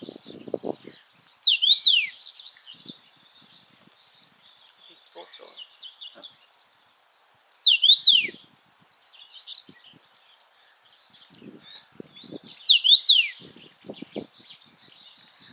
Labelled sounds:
Common Rosefinch (Carpodacus erythrinus)
- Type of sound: song
- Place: Ottenby Vandrarhem & Camping HB (near Ottenby), Mörbylånga Municipality, Kalmar län, Sweden
- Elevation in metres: 10
- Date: 2022-06-06 07:53